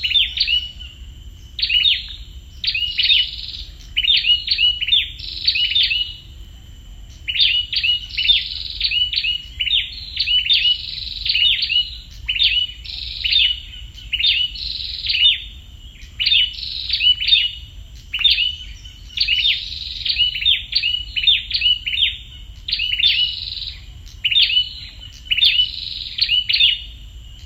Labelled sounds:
Ashy Tailorbird (Orthotomus ruficeps)